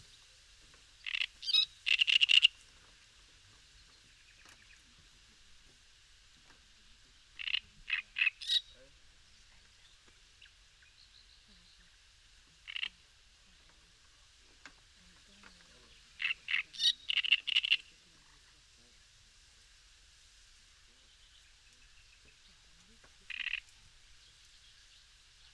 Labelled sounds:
Great Reed Warbler (Acrocephalus arundinaceus)
- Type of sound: song
- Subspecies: arundinaceus
- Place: House of Nature (near Lattes), Hérault, Occitanie, France
- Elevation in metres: 0
- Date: 2019-05-16 09:30
- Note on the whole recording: wildtronics mono amplified TAscam Dr05 in the reed inside the water